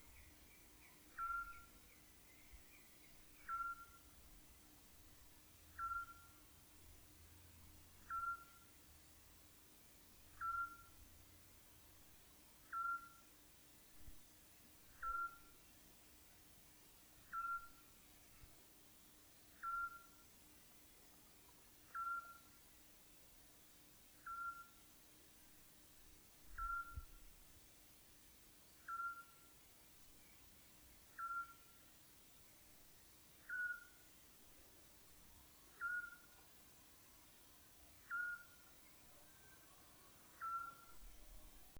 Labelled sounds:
Eurasian Scops Owl (Otus scops)
- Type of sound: song